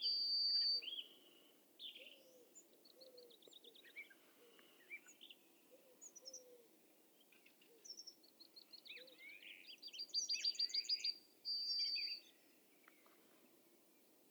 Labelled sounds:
Yellowhammer (Emberiza citrinella)
- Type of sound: song